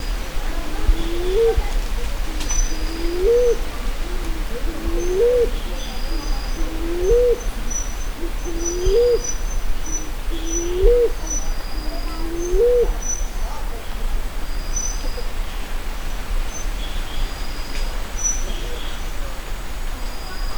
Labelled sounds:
Malagasy Turtle Dove (Nesoenas picturatus)
- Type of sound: song
- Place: Ampangorinana, Nosy-Be, Antsiranana Province, Madagascar
- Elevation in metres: 300
- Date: 2020-12-08 11:20